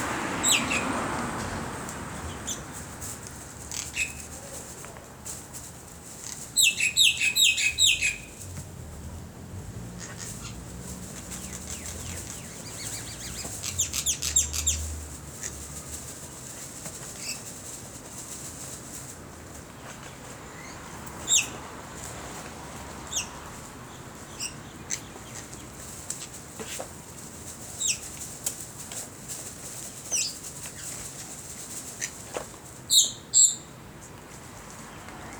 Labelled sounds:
Common Myna (Acridotheres tristis)
- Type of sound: song